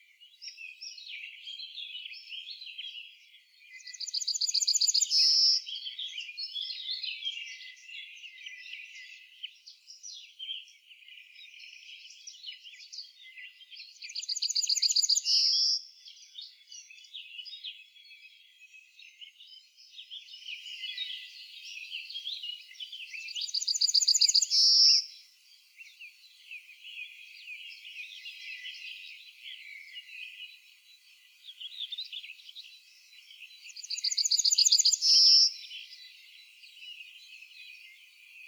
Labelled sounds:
Yellowhammer (Emberiza citrinella)
- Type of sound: song
- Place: Thoiry, Ain, Rhône-Alpes, France
- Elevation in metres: 440
- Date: 2015-05-10 09:00